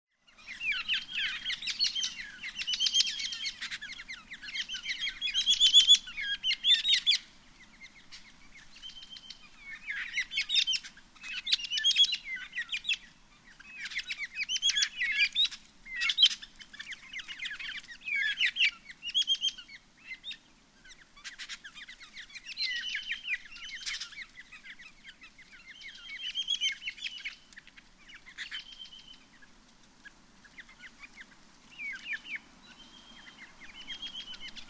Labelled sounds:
Chestnut-crowned Babbler (Pomatostomus ruficeps)
- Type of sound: call
- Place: Gluepot Reserve, South Australia, Australia
- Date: 2023-10-21 08:00